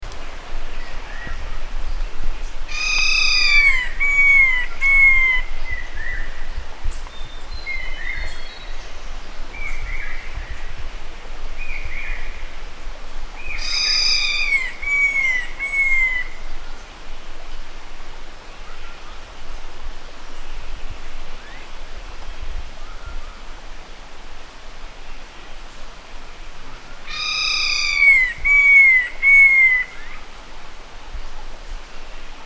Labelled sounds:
Grey-sided Laughingthrush (Pterorhinus caerulatus)
- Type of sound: call
- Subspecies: caerulatus
- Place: Eaglenest Wildlife Sanctuary, Arunachal Pradesh, India
- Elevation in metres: 2000
- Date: 2012-04-22 11:45